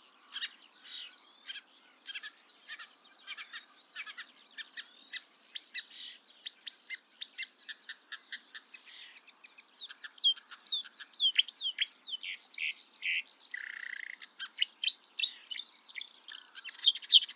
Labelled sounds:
Marsh Warbler (Acrocephalus palustris)
- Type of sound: song